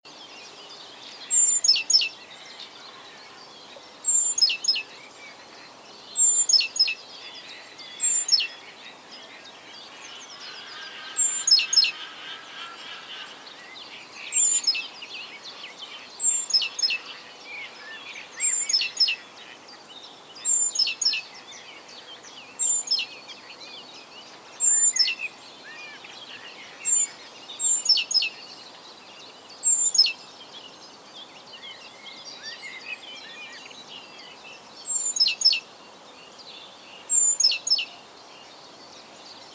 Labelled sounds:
Great Tit (Parus major)
- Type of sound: subsong
- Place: Geel, Antwerpen, Vlaanderen, Belgium
- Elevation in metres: 20
- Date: 2020-04-04